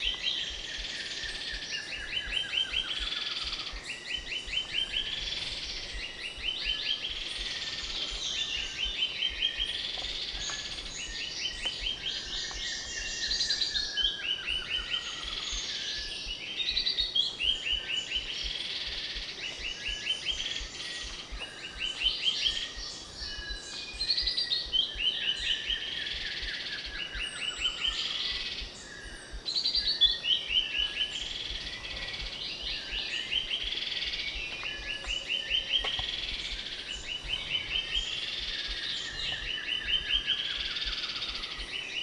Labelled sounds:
Black-tailed Leaftosser (Sclerurus caudacutus)
- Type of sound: call
- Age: adult
- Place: Rio Bigal Biological Reserve, Orellana, Ecuador
- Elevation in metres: 950
- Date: 2021-01-21 09:00
- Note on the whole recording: bird on the ground moving quickly after playback